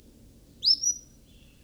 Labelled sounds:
Cordilleran Flycatcher (Empidonax occidentalis)
- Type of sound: call
- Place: San José del Pacifico, San Mateo Río Hondo, Oaxaca, Mexico
- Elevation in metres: 2600
- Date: 2024-03-09 06:03